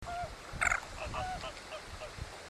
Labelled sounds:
Common Moorhen (Gallinula chloropus)
- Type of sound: call
- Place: Ludo (Quinta do Lago near Almancil), Loulé, Faro, Portugal
- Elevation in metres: 0
- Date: 2018-08-20 13:31